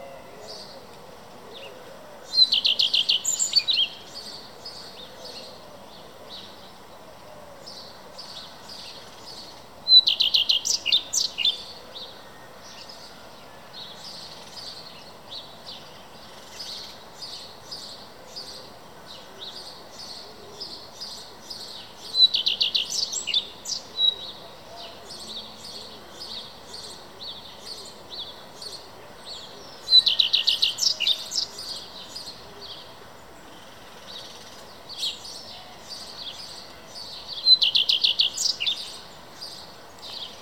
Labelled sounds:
Common Redstart (Phoenicurus phoenicurus)
- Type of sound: song